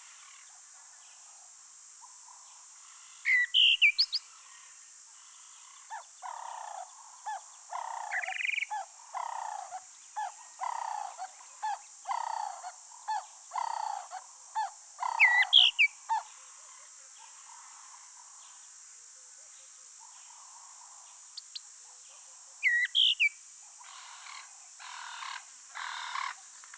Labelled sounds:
Groundscraper Thrush (Turdus litsitsirupa)